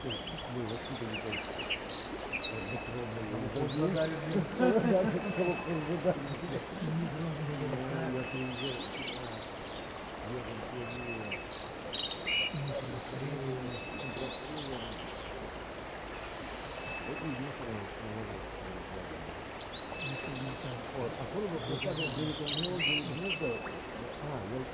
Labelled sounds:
Black-faced Bunting (Emberiza spodocephala)
- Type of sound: song